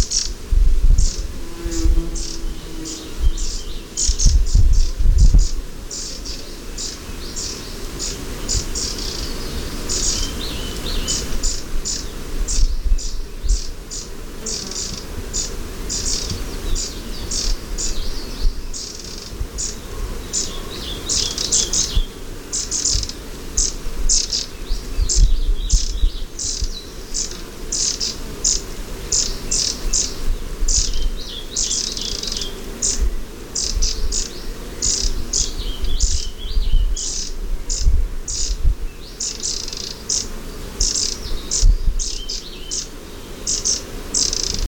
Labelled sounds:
Long-tailed Tit (Aegithalos caudatus)
- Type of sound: call